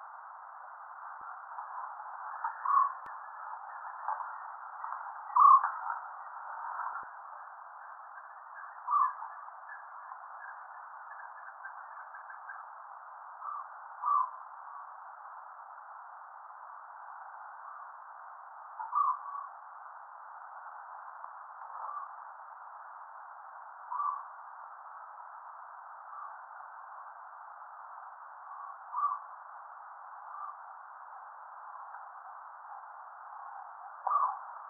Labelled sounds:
African Scops Owl (Otus senegalensis)
- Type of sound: song